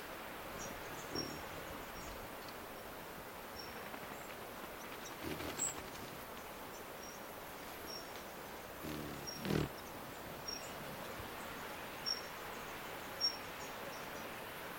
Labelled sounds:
Bluish Flowerpiercer (Diglossa caerulescens)
- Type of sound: call